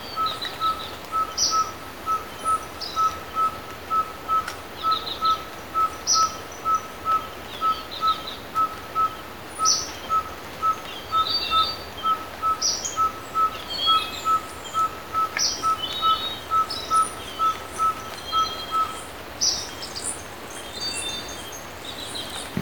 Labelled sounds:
Cloud-forest Pygmy Owl (Glaucidium nubicola)
- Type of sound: song